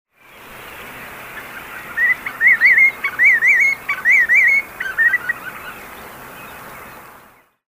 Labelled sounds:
Willet (Tringa semipalmata)
- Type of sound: flight call
- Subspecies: inornata
- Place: J Street Marina, Chula Vista, San Diego Co, California, United States
- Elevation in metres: 0
- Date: 2019-07-05 07:05